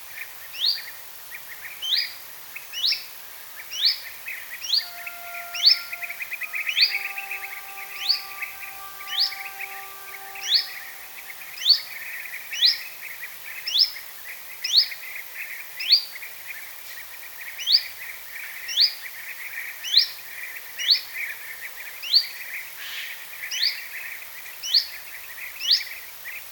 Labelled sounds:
Common Chiffchaff (Phylloscopus collybita)
- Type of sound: call